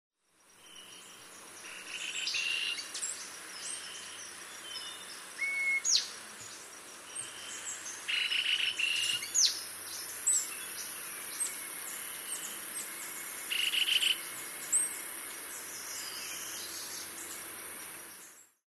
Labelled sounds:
Bronze-green Euphonia (Euphonia mesochrysa)
- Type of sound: call
- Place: Florencia road, Caquetá, Colombia
- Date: 2021-11-17 10:00